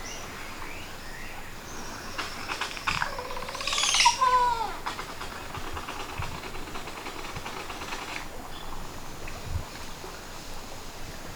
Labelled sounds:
Crested Oropendola (Psarocolius decumanus)
- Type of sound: song
- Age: adult
- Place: Bosque de Guaduas - Finca Cuernavaca / Morelia, Caquetá, Colombia
- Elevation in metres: 240
- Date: 2023-08-27 08:00